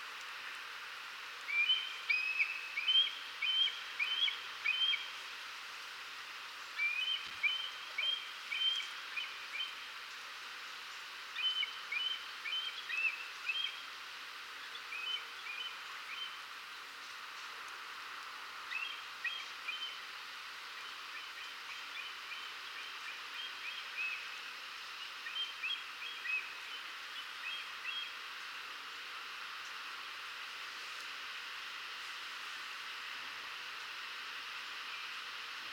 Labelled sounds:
Bald Eagle (Haliaeetus leucocephalus)
- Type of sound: call